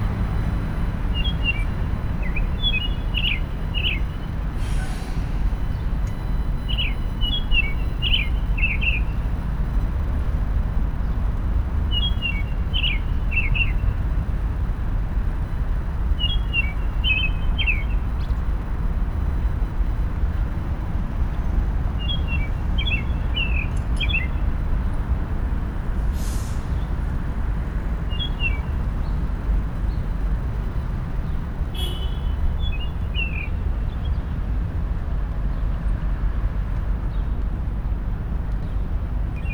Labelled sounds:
American Robin (Turdus migratorius)
- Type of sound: song